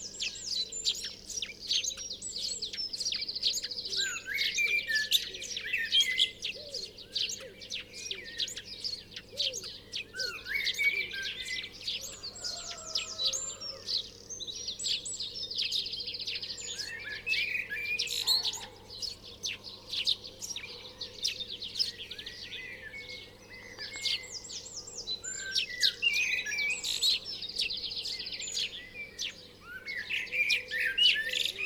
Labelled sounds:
Common Blackbird (Turdus merula)
- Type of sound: song